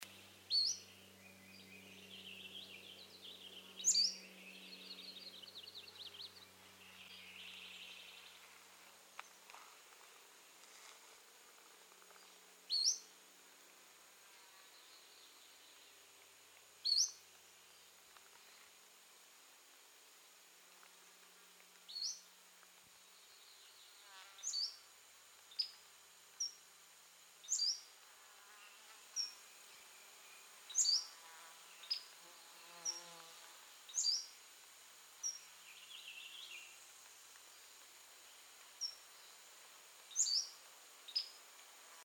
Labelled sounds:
Pacific-slope Flycatcher (Empidonax difficilis)
- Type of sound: song, male position notes
- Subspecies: difficilis
- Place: Middle Peak, San Diego, California, United States
- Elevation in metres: 1700
- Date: 1998-05-19